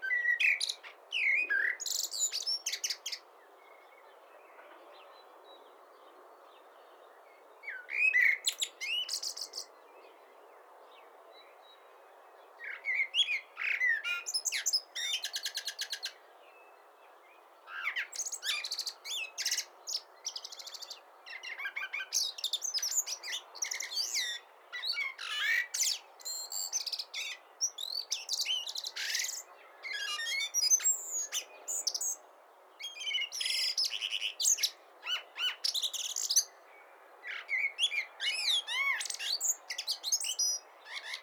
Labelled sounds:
Common Blackbird (Turdus merula)
- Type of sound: song